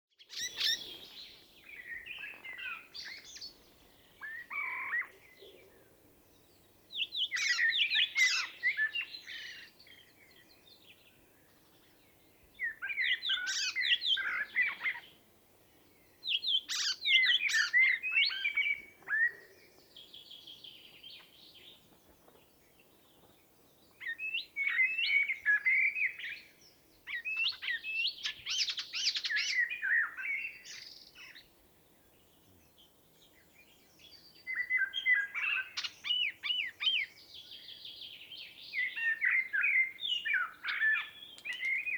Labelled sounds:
Common Blackbird (Turdus merula)
- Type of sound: song
- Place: Høsbjør, Ringsaker, County of Hedmark, Norway
- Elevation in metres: 150
- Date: 2017-05-26 10:50
- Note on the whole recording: An interaction with a Hippolais Icterina